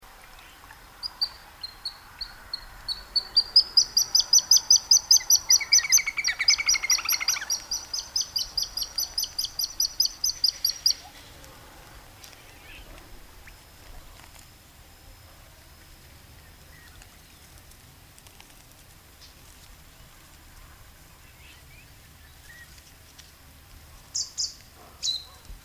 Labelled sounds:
Little Grebe (Tachybaptus ruficollis)
- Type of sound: call
- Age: adult, juvenile
- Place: Reserva Natural de Sebes, Flix, Ribera d'Ebre, Catalunya, Spain
- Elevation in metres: 60
- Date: 2021-08-19 10:30